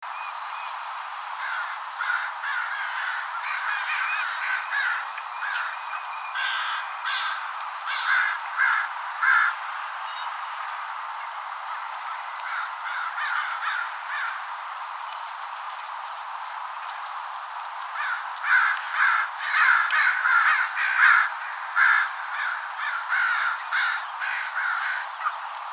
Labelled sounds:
American Crow (Corvus brachyrhynchos)
- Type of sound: call
- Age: adult
- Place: Darma Zen Rain Center, Portland, Multnomah County, Oregon, United States
- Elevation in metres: 70
- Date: 2019-01-30 10:34
- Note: Flock of birds bathing in puddles and hanging out in the general area